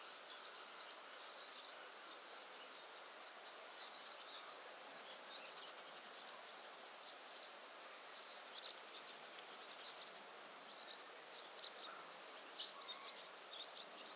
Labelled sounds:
Barn Swallow (Hirundo rustica)
- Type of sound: call, flight call, song
- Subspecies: rustica
- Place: Knott End-on-Sea, Fylde, Lancashire, England, United Kingdom
- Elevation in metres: 0
- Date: 2019-08-26 06:27